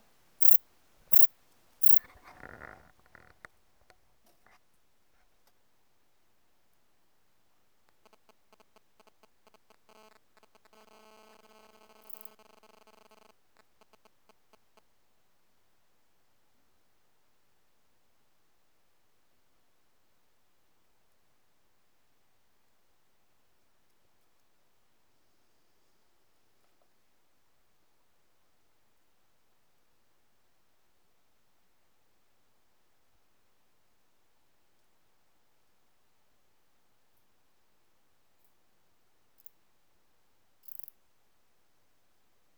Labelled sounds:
Ponel's Bush-cricket (Rhacocleis poneli)
- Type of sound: calling song
- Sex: male
- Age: adult
- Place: Vaucluse, S Cadenet, woodland along Durance, 2013-09-06 loc.1, France
- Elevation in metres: 160
- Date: 2013-09-10 05:33
- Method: studio recording
- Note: 2 males singing, 20°C